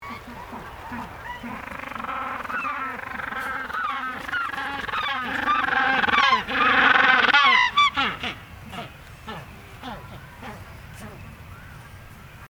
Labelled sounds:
Magellanic Penguin (Spheniscus magellanicus)
- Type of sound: call
- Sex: female, male
- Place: Pinguinera, Florentino Ameghino, Chubut, Argentina
- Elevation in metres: 10
- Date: 2018-02-03 19:00
- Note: Pair calling from nest hole in large colony, about 10m away